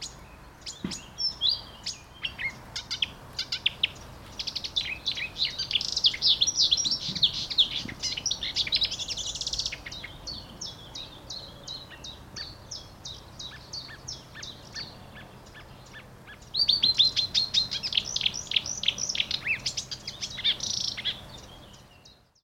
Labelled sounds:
Marsh Warbler (Acrocephalus palustris)
- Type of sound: song